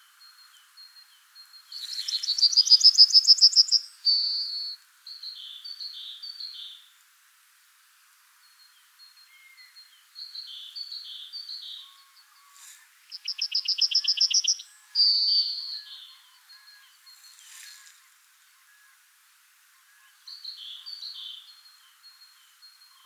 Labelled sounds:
Yellowhammer (Emberiza citrinella)
- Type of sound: song